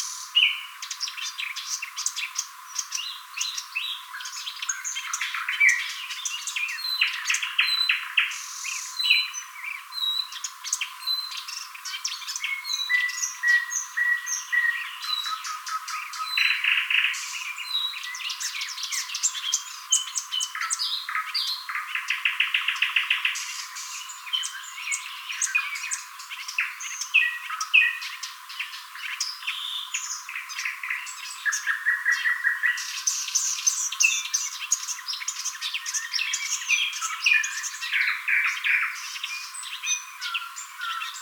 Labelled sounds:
Marsh Warbler (Acrocephalus palustris)